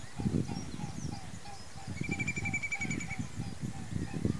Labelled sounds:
Eurasian Whimbrel (Numenius phaeopus)
- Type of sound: call
- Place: Tacumshin Lake (East End), County Wexford, Ireland
- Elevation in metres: 0
- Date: 2022-03-24 08:00